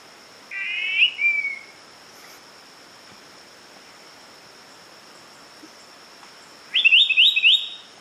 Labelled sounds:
Helmeted Manakin (Antilophia galeata)
- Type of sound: call, song
- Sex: male
- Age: adult
- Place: Caldas Novas, Goiás, Trilha do paredão PESCAN, Brazil
- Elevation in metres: 750
- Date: 2022-08-26 14:24